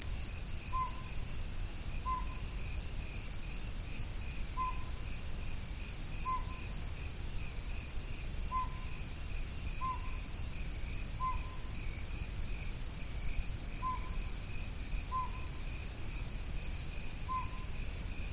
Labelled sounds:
Northern Pygmy Owl (Glaucidium californicum)
- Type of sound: call
- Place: Big Santa Anita Canyon, San Gabriel Mountains, Los Angeles County, California, United States
- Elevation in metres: 600
- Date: 2015-09-13 19:08
- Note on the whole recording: Recorded near the canyon floor after using playback for a few minutes. The canyon has a creek with slow-moving water. Habitat: white alder, coast live oak, canyon live oak, California bay, sycamore, bigleaf maple. Equipment: Olympus LS-10S and a Sennheiser MKE-400 microphone. Modifications to the file: amplified by 10 dB and cropped